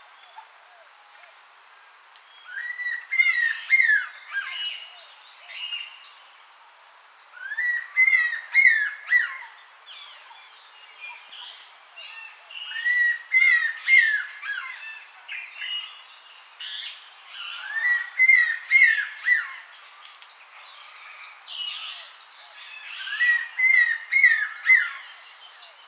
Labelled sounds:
Stork-billed Kingfisher (Pelargopsis capensis)
- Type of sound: song